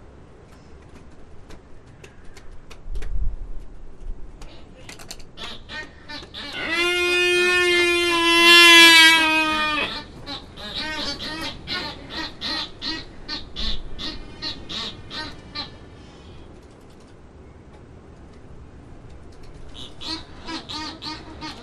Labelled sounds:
Buller's Albatross (Thalassarche bulleri)
- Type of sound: call